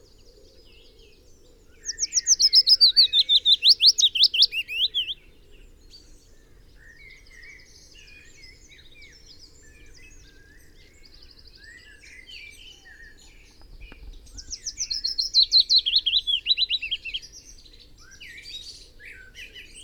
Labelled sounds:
Willow Warbler (Phylloscopus trochilus)
- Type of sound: song